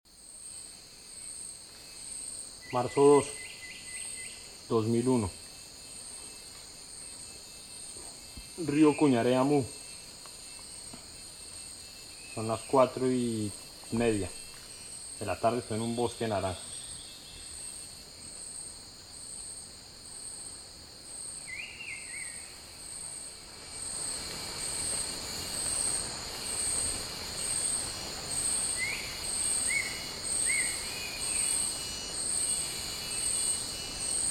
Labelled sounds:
Lawrence's Thrush (Turdus lawrencii)
- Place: PNN Chiribiquete, cunaré- Amú, Colombia
- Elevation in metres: 350
- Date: 2001-01-02